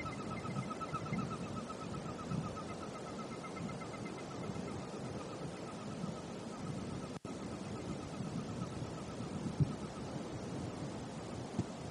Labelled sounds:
Common Goldeneye (Bucephala clangula)
- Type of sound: wing whistle